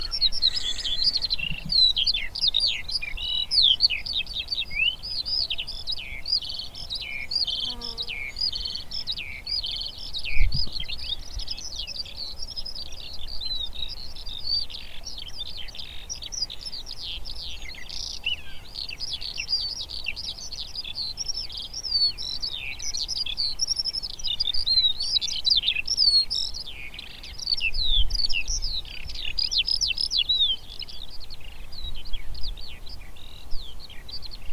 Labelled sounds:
Eurasian Skylark (Alauda arvensis)
- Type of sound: song
- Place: Radíkov, Přerov, Olomoucký kraj, Czech Republic
- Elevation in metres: 480
- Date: 2019-05-17 09:30